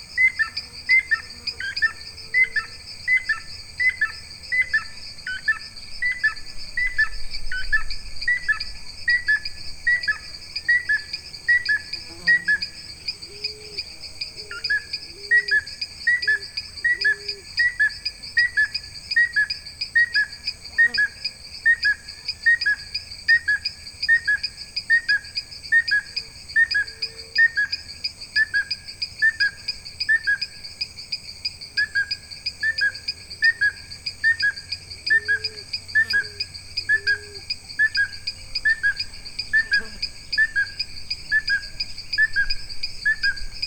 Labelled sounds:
Chestnut-headed Crake (Rufirallus castaneiceps)
- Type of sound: song